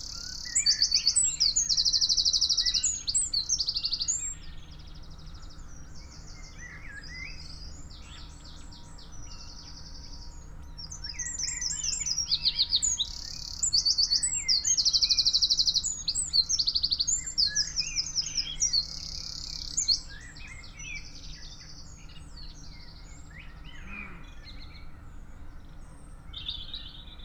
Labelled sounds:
Eurasian Wren (Troglodytes troglodytes)
- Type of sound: song